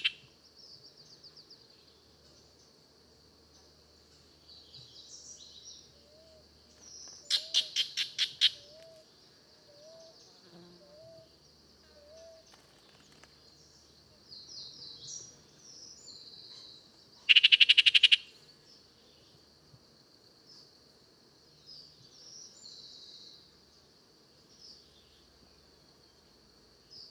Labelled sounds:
Yellow-breasted Chat (Icteria virens)